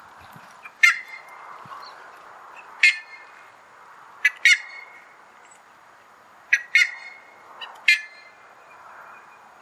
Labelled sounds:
Buff-necked Ibis (Theristicus caudatus)
- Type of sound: alarm call
- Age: adult
- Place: Cristianópolis, Fazenda Marco Polo - Goiás, Brazil
- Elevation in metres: 800
- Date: 2022-07-09 17:37